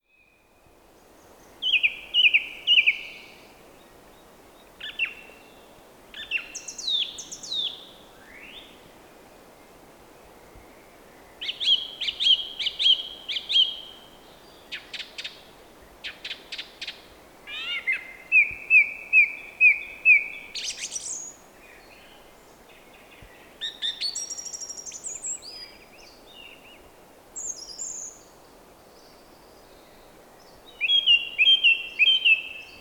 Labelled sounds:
Song Thrush (Turdus philomelos)
- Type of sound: song
- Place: Saint-Agnan-en-Vercors, Drôme, Rhône-Alpes, France
- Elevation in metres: 1300
- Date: 2015-06-19 21:30